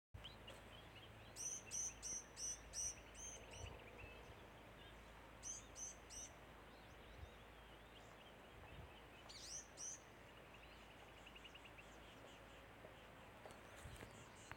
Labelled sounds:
Lynes's Cisticola (Cisticola distinctus)
- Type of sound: call
- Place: Oldoinyo Sambu, Arusha, Tanzania
- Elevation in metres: 1400
- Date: 2020-07-07 10:56